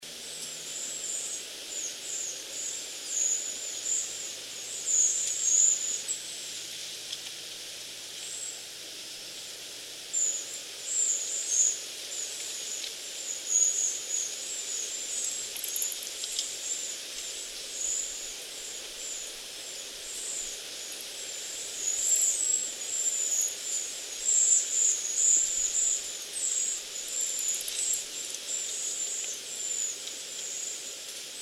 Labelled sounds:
Tit Berrypecker (Oreocharis arfaki)
- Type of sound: call
- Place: Kumul Lodge, Enga province, Papua New Guinea
- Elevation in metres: 2800
- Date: 2007-07-03 13:54
- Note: This is how a small flock sounds; perhaps 4-5 birds